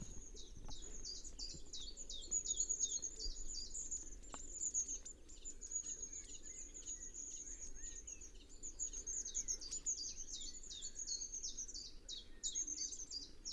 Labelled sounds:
Long-tailed Tit (Aegithalos caudatus)
- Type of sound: begging call, call, flight call
- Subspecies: rosaceus
- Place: Ryedale District (near Helperthorpe), North Yorkshire, England, United Kingdom
- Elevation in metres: 80
- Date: 2023-05-29 06:07